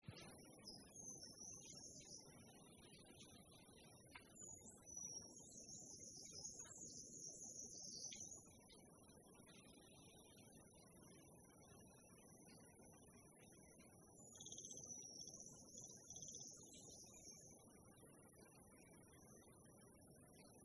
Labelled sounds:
Loveridge's Sunbird (Cinnyris loveridgei)
- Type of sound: call
- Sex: male
- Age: adult
- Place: Uluguru Mts, nr Bunduki, Morogoro Region, Tanzania
- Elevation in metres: 1400
- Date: 2024-01-31 9:20